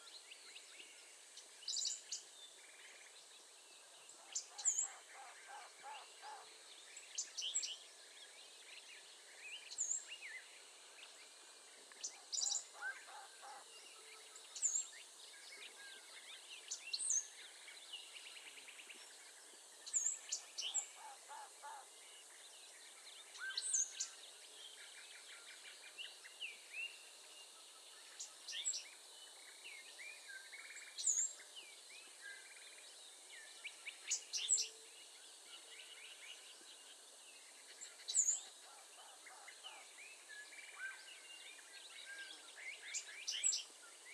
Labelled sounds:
Five-striped Sparrow (Amphispizopsis quinquestriata)
- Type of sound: song